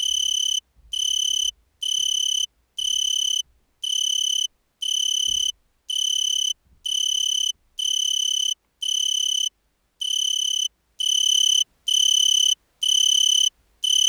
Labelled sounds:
Tree Cricket (Oecanthus pellucens)
- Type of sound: calling song
- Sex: male
- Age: adult
- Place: Corsica, Verghia, La Vallee, France
- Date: 2006-08-21 21:48
- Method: studio recording
- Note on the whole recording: specimen B